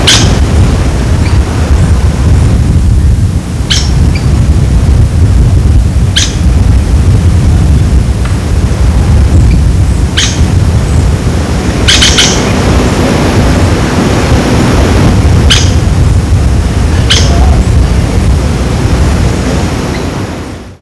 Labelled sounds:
Saffron Toucanet (Pteroglossus bailloni)
- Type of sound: call
- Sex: female, male
- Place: Hotel Donati, Itatiaia NP, Rio de Janeiro state, Brazil
- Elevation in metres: 1500
- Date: 1994-04-21 11:00
- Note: small flock in the forest